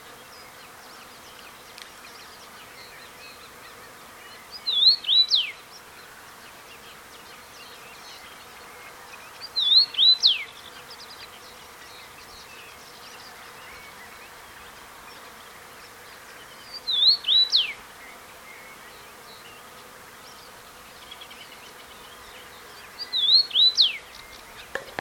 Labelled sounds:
Common Rosefinch (Carpodacus erythrinus)
- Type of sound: song